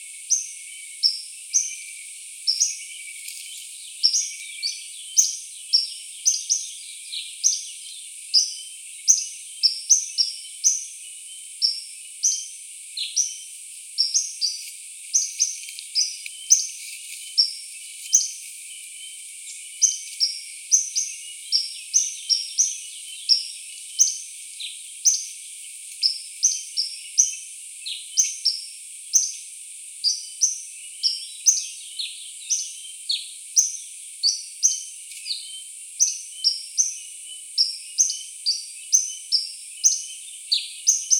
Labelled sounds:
White-tailed Crested Flycatcher (Elminia albonotata)
- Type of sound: song